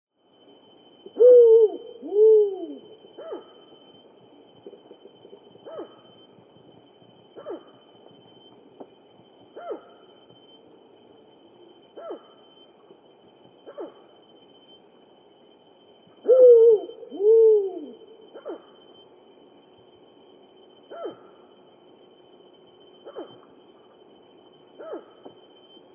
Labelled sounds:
Spotted Eagle-Owl (Bubo africanus)
- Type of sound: song
- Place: Mutinondo Wilderness area, Northern Province, Zambia
- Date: 2017-12-13 19:00